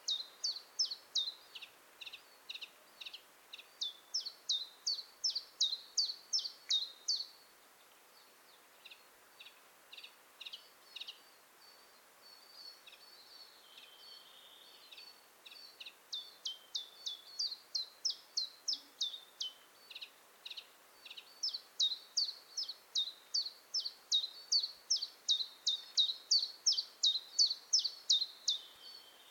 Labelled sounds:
Common Chiffchaff (Phylloscopus collybita)
- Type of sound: song